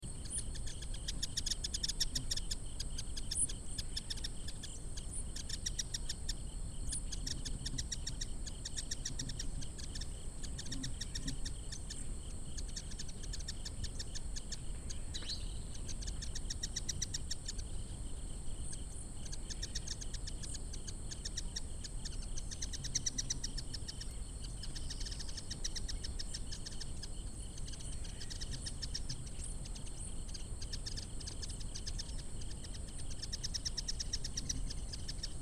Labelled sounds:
Stripe-headed Sparrow (Peucaea ruficauda)
- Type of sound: call
- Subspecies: acuminata
- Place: Rancho Tierra Colorada, Mexico
- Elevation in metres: 800
- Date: 2021-11-11 10:30